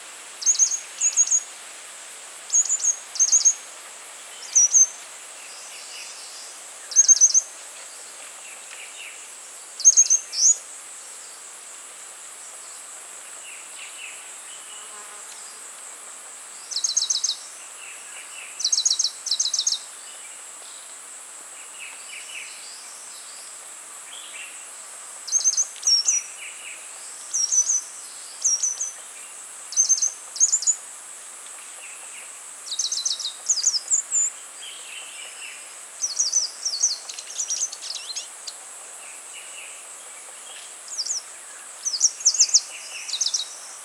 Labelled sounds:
Fire-capped Tit (Cephalopyrus flammiceps)